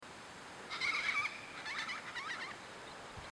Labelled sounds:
Major Mitchell's Cockatoo (Lophochroa leadbeateri)
- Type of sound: flight call
- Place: Wyperfeld National Park (near Big Desert), Victoria, Australia
- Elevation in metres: 70
- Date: 2012-03-20 12:00